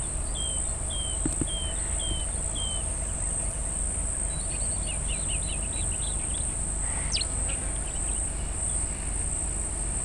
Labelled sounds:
Buff-bellied Mannikin (Lonchura melaena)
- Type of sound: call, flight call
- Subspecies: melaena
- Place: Numundo, West New Britain Province, Papua New Guinea
- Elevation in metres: 10
- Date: 2015-04-15 11:00
- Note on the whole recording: Several munias occupying tall grass feeding on aristae in cattle farm area amidst oil palm plantation